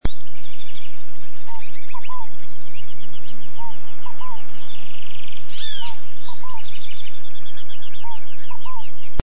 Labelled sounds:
Scaled Dove (Columbina squammata)
- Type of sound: song
- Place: Henri Pittier Nat. Park, Venezuela